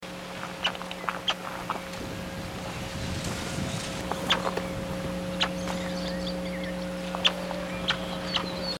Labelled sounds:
Groove-billed Ani (Crotophaga sulcirostris)
- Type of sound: call
- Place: Los Chiles, Provincia de Alajuela, Costa Rica
- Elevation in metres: 50
- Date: 2019-07-18 07:00